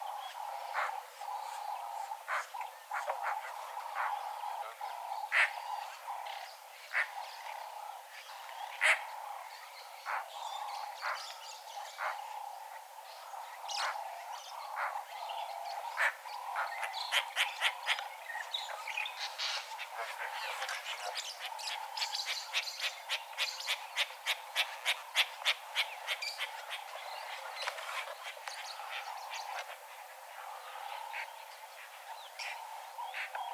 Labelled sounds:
Lilac-breasted Roller (Coracias caudatus)
- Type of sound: call, flight call
- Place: Babati, Manyara Region, Tanzania
- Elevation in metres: 1000
- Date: 2018-06-14 10:00